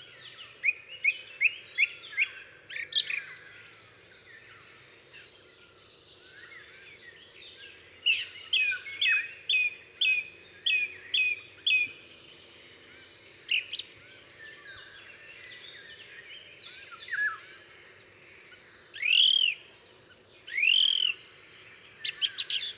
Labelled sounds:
Song Thrush (Turdus philomelos)
- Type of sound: song